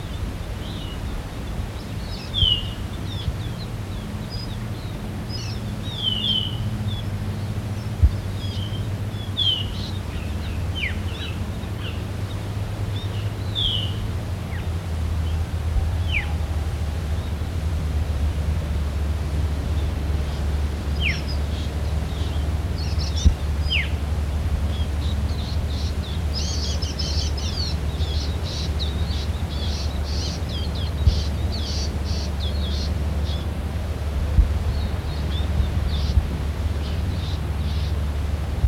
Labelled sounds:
Olive-colored White-eye (Zosterops oleagineus)
- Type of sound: begging call, call
- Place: near Yap International Airport, Yap, Federated States of Micronesia, Micronesia
- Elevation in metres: 100
- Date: 2008-10-18 13:00